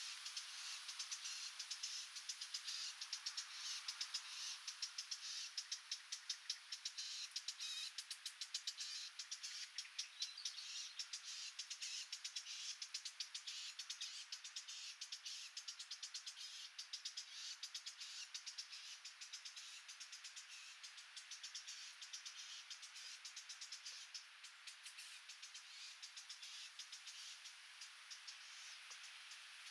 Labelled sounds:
Eurasian Blackcap (Sylvia atricapilla)